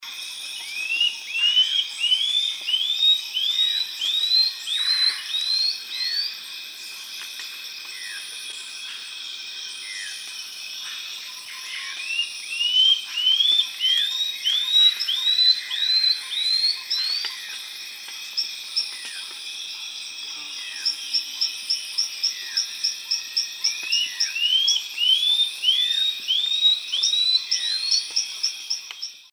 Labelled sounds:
Common Scale-backed Antbird (Willisornis poecilinotus)
- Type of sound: song
- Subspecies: gutturalis
- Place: Reserva Extrativista Alto Juruá. Lago Ceará, Brazil
- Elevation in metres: 225
- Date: 1999-09-23 06:10
- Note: Várzea forest, beside igarapé. Male, after playback